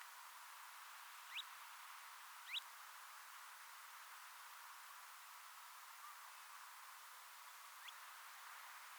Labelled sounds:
Kentish Plover (Charadrius alexandrinus)
- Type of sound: begging call
- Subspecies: alexandrinus
- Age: juvenile
- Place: Alvor, Portimão, Faro, Portugal
- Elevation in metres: 0
- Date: 2019-06-28 09:00
- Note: contact call of a small chick, only a few days old, wandering about the sand dunes